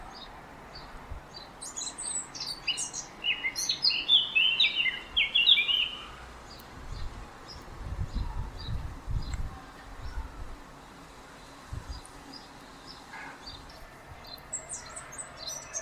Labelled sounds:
Eurasian Blackcap (Sylvia atricapilla)
- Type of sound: song
- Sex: male
- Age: adult
- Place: Praça das Fontainhas, São Vicente (near Braga), Braga, Braga, Portugal
- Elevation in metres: 190
- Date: 2023-03-29 12:00